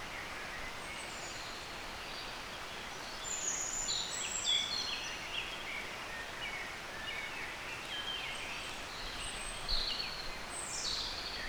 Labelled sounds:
European Robin (Erithacus rubecula)
- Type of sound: song